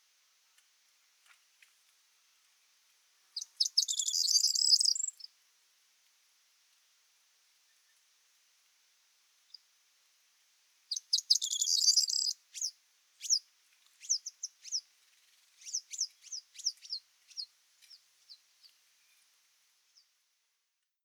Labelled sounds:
Corn Bunting (Emberiza calandra)
- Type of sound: song